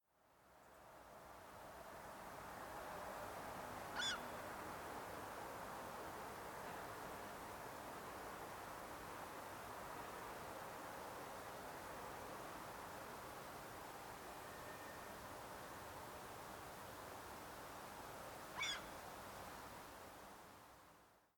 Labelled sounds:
Common Gull (Larus canus)
- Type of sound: flight call, nocturnal flight call
- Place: Tartu, Tartu City, Tartu maakond, Estonia
- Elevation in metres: 70
- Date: 2019-08-10 23:00